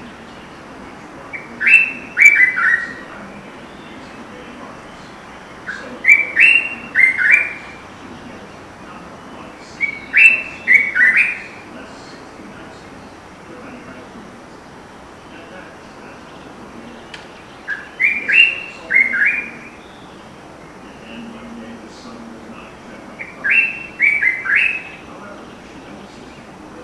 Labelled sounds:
Dark-capped Bulbul (Pycnonotus tricolor)
- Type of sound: song